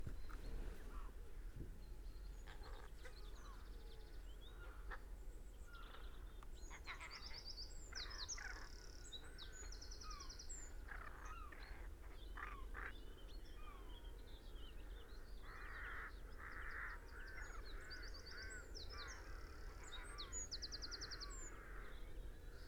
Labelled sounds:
Rook (Corvus frugilegus)
- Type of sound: call, flight call
- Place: Ryedale District (near West Heslerton), North Yorkshire, England, United Kingdom
- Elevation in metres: 170
- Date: 2017-04-17 07:54
- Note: Rook call ... not filtered ... parabolic ... background noise